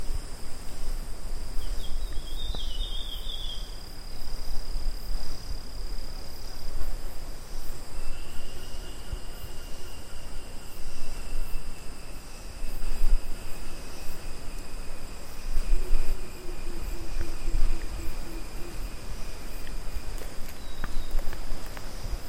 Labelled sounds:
Morotai White-eye (Zosterops dehaani)
- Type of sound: song
- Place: East Morotai, Morotai Island, North Maluku, Indonesia
- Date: 2014-07-03 13:17
- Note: Same bird as XC194809, after playback of its own song. Rather elaborated vocalisation compared with usual song